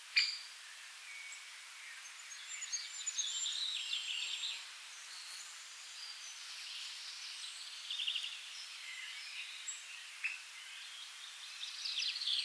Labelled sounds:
Goldcrest (Regulus regulus)
- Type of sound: song